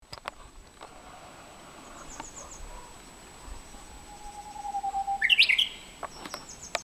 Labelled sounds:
Manchurian Bush Warbler (Horornis canturians)
- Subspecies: borealis
- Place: Just over the border in North Korea from the Chinese city of Dandong, China
- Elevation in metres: 25